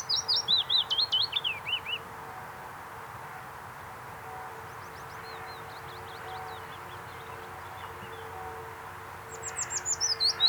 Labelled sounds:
Willow Warbler (Phylloscopus trochilus)
- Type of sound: song